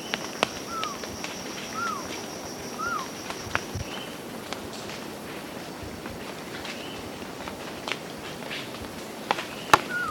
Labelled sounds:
Masked Trogon (Trogon personatus)